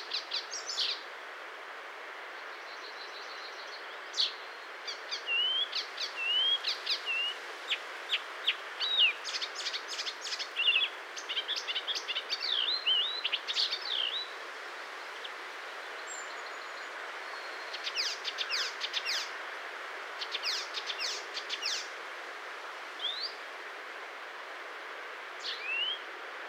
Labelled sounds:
Icterine Warbler (Hippolais icterina)